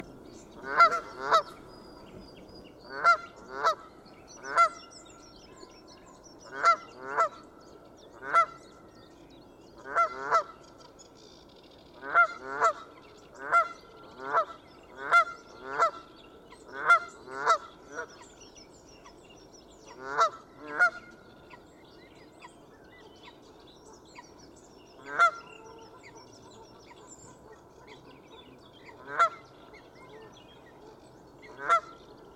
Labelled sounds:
Canada Goose (Branta canadensis)
- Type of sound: call
- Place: Forêt Domaniale de Rambouillet (near Les Bréviaires), Yvelines, Île-de-France, France
- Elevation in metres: 170
- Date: 2021-04-08 08:00